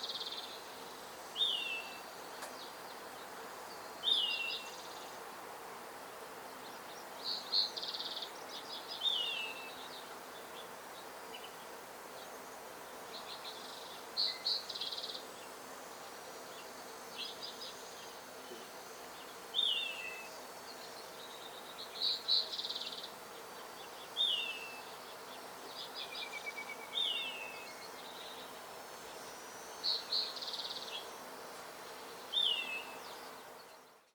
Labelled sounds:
Say's Phoebe (Sayornis saya)
- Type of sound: song